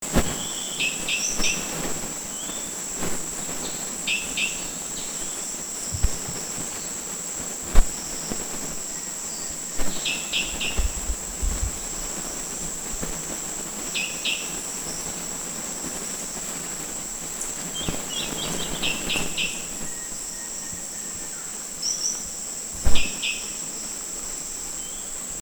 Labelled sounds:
Rose-breasted Chat (Granatellus pelzelni)
- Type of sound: call
- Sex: female
- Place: Cujubim, Rondônia, Brazil
- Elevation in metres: 110
- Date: 2014-11-11 04:30
- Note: FCF1503 - Fonoteca Casa da Floresta